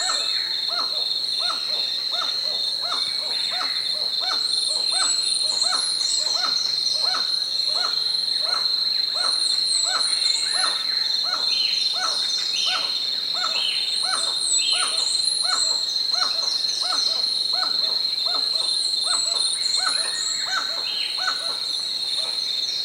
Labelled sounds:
Crimson-rumped Toucanet (Aulacorhynchus haematopygus)
- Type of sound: song